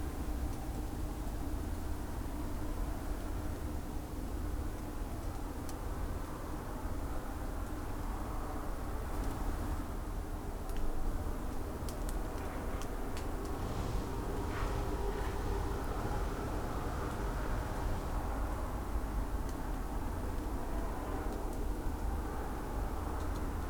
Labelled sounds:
Tawny Owl (Strix aluco)
- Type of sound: call